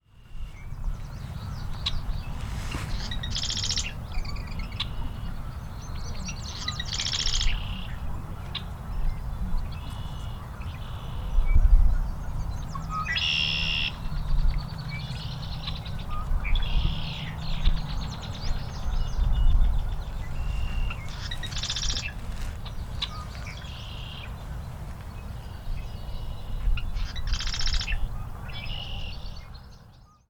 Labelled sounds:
Marsh Wren (Cistothorus palustris)
- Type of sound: song
- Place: Battelle Darby Metro Park - Wetlands, United States
- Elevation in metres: 280
- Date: 2018-05-06 09:00